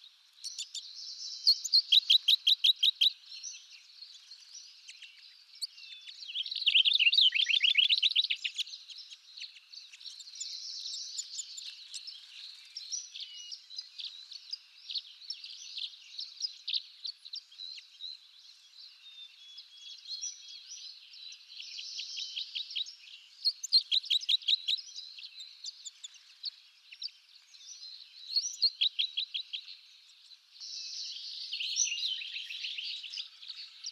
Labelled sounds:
Cassia Crossbill (Loxia sinesciuris)